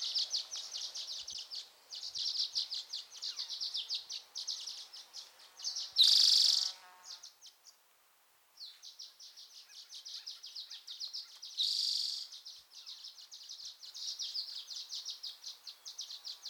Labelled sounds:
Spotted Towhee (Pipilo maculatus)
- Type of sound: song